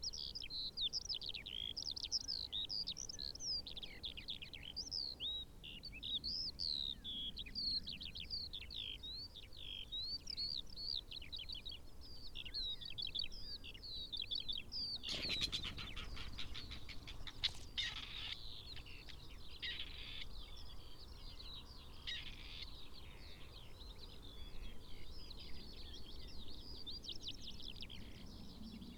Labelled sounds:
Eurasian Skylark (Alauda arvensis)
- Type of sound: song
- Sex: male
- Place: Ryedale District (near West Lutton), North Yorkshire, England, United Kingdom
- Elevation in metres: 110
- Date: 2015-07-06 06:42